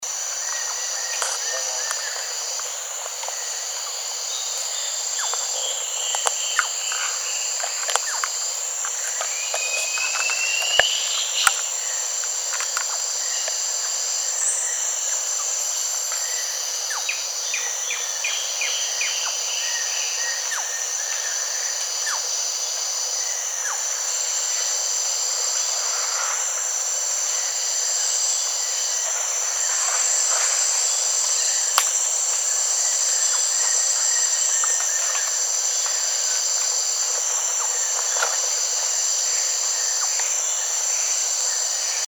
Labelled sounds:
Yellow-billed Jacamar (Galbula albirostris)
- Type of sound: call
- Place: Yasuni NP at Parakeet Lick, Orellana, Ecuador
- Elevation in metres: 250
- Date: 2009-07-03 11:35
- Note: Quite vocalizations in response to playback from a pair in understory of hilly terra firme forest on top of a ridge